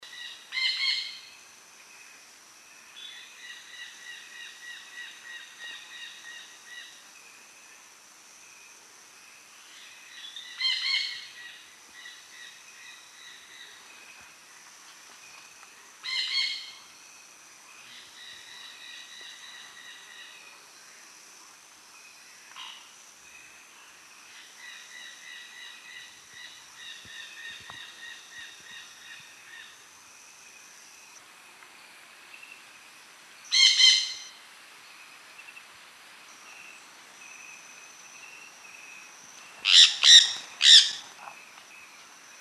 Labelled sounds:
Jandaya Parakeet (Aratinga jandaya)
- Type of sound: call
- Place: Estação Ecológica de Murici, Murici, Alagoas, Brazil
- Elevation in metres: 590
- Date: 2007-04-19 16:20
- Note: DCB 577-9, perched